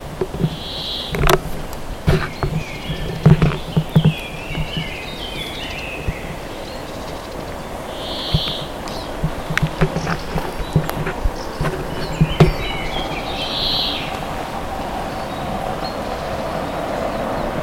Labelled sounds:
Brambling (Fringilla montifringilla)
- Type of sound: song
- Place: Hel, pucki, pomorskie, Poland
- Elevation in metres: 0
- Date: 2016-06-06 19:00